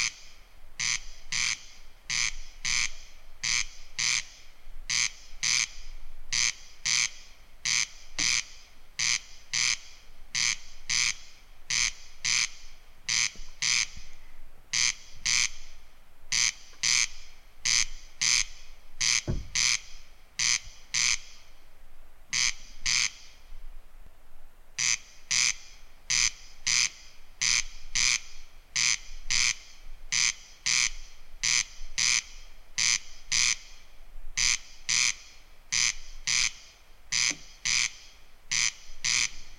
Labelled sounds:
Corn Crake (Crex crex)
- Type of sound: song